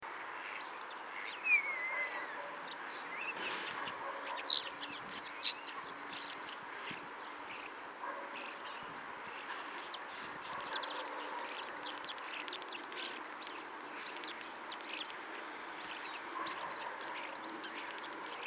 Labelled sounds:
Common Starling (Sturnus vulgaris)
- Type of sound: song
- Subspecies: vulgaris
- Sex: male
- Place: Warszawa (near Warsaw), Warszawa, Masovian Voivodeship, Poland
- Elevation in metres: 90
- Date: 2013-02-16 13:00
- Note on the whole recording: One bird on the top of Alder tree above the hole - First singing this year